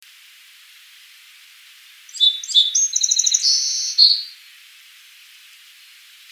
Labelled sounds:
Song Sparrow (Melospiza melodia)
- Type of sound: song
- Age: adult
- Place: 2310 North Wygant Street, North Portland, Multnomah County, Oregon, United States
- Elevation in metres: 60
- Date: 2019-04-06 10:07